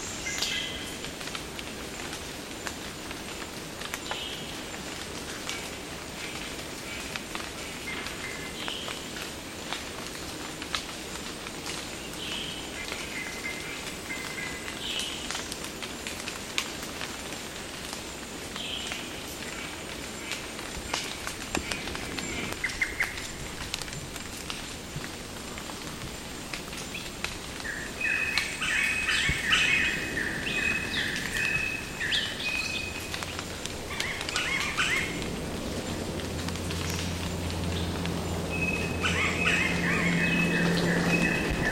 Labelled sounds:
Banded Woodpecker (Chrysophlegma miniaceum)
- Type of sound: call